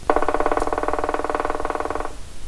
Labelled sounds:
Black Woodpecker (Dryocopus martius)
- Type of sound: drumming
- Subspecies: martius
- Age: adult
- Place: Nagyvisnyó, Bélapátfalvai, Heves County, Hungary
- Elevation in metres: 900
- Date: 2002-03-16 08:00